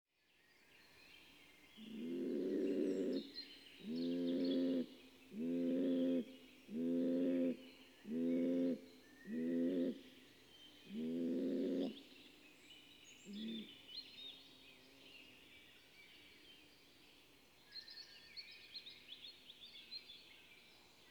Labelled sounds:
Great Grey Owl (Strix nebulosa)
- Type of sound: alarm call
- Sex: female
- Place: Västra Götalands län, Sweden
- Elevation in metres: 90
- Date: 2017-05-17 21:27
- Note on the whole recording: Recorded with deployed microphone